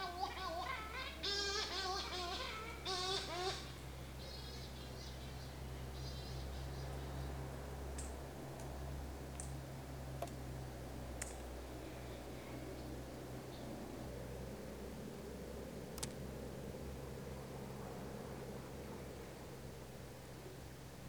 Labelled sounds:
Cory's Shearwater (Calonectris borealis)
- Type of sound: song